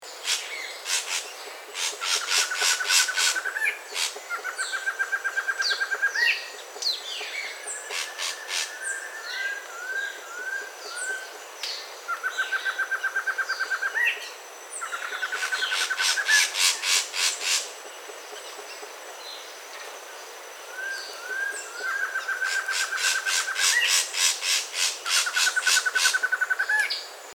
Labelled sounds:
Red-throated Ant Tanager (Habia fuscicauda)
- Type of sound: call
- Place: Pipeline Road, Colon, Panama
- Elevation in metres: 50
- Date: 2009-03-19 07:30